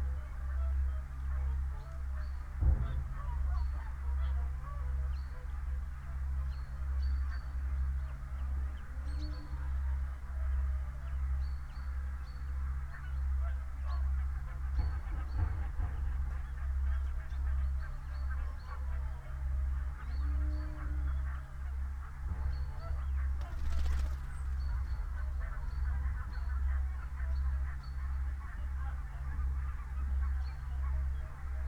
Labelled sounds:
Barnacle Goose (Branta leucopsis)